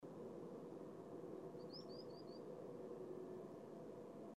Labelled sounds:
Common Sandpiper (Actitis hypoleucos)
- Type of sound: nocturnal flight call
- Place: Gent, Oost-Vlaanderen, Vlaanderen, Belgium
- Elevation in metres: 10
- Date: 2020-04-23 03:00